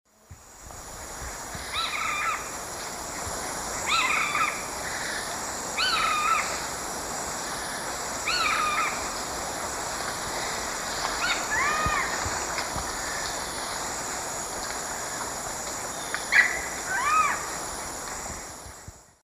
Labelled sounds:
Black-bellied Cuckoo (Piaya melanogaster)
- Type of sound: call
- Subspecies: melanogaster
- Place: Napo: Guaponi (Gareno) Lodge', 76 road km E of Puerto Napo, right bank of Río Napo, Ecuador
- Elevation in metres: 460